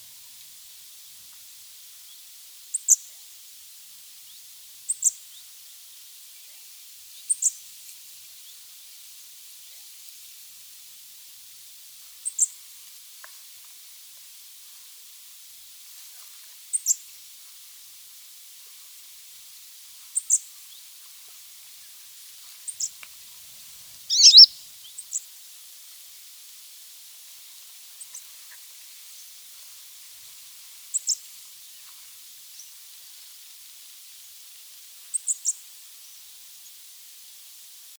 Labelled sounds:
Streaky Seedeater (Crithagra striolata)
- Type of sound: call